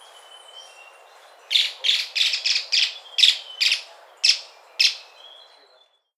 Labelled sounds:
Streak-capped Treehunter (Thripadectes virgaticeps)
- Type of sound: call
- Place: Lower Tandayapa Valley, Pichincha, Ecuador
- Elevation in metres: 1600
- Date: 2017-10-02 07:30